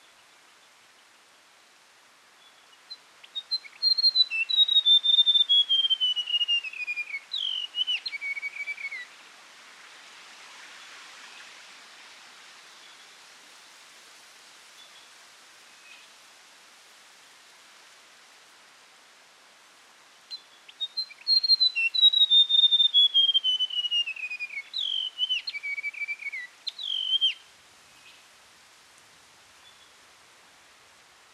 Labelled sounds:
White-throated Gerygone (Gerygone olivacea)
- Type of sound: song